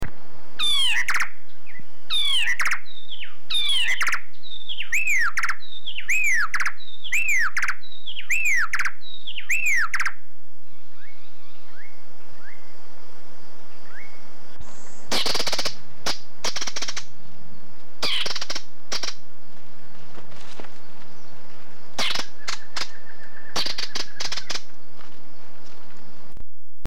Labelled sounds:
Moustached Wren (Pheugopedius genibarbis)
- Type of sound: call, song
- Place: Brazil Reserva Ecológica de Guapiaçu, RJ, Brazil
- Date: 2007-07-02 12:22